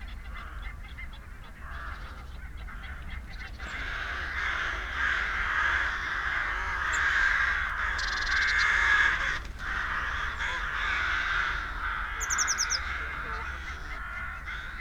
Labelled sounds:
Rook (Corvus frugilegus)